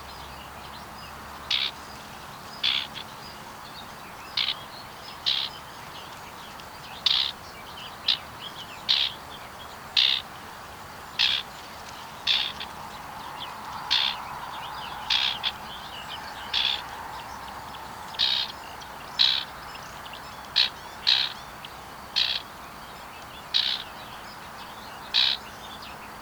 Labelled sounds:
Marsh Warbler (Acrocephalus palustris)
- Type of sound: call